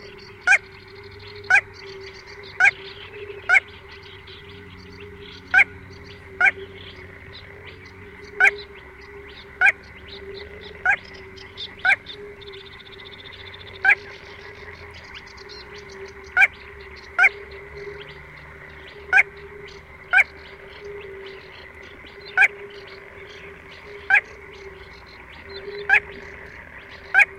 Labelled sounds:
Little Crake (Zapornia parva)
- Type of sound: call